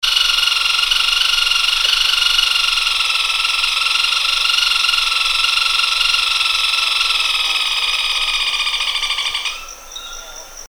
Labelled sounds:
Plain-brown Woodcreeper (Dendrocincla fuliginosa)
- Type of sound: canto
- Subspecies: fuliginosa
- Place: Mutum - Transecto 06 - MD, Porto Velho-RO, Rondônia, Brazil
- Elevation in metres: 100
- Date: 2015-10-30 07:05